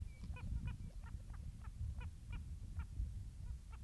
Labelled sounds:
Wilson's Phalarope (Phalaropus tricolor)
- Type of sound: call
- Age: adult
- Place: Freezeout Lake, Teton County, Montana, United States
- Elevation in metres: 1100
- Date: 2021-05-29